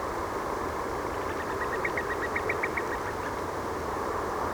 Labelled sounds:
Common Cuckoo (Cuculus canorus)
- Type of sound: flight call, nocturnal flight call
- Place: Forêt de Sénart (near Montgeron), Essonne, Île-de-France, France
- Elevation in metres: 90
- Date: 2021-05-08 22:33
- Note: A female